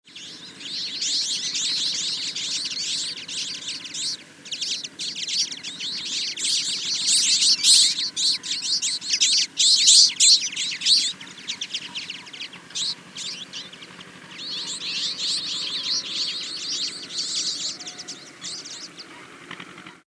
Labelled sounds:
Twite (Linaria flavirostris)
- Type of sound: flight call
- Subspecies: flavirostris
- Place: Gmina Zatory (near Wielęcin), wyszkowski, mazowieckie, Poland
- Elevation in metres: 110
- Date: 2015-02-14 14:00
- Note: Flock about 50 birds